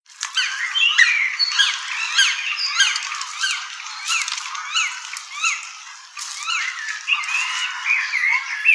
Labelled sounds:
Black Woodpecker (Dryocopus martius)
- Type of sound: call, imitation
- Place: Grabiszynski Park (near Wrocław), Wrocław, Województwo dolnośląskie, Poland
- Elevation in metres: 130
- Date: 2019-03-30 17:00
- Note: Bird seemingly mimicking a female tawny owl. Two birds seen on a grass field and then on a tree; casually feeding. Clear and sunny weather, soon before sunset. High pass filter 48 db 1000 Hz. Same bird as in: